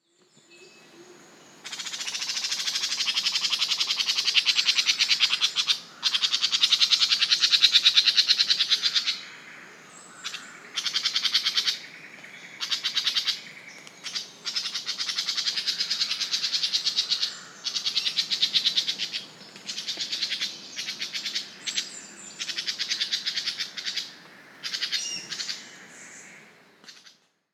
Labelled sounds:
Yellow-throated Scrubwren (Neosericornis citreogularis)
- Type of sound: alarm call
- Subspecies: cairnsi
- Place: Mt Lewis, Atherton Tableland, Qld, Australia
- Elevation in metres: 1000
- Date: 2017-01-24 06:30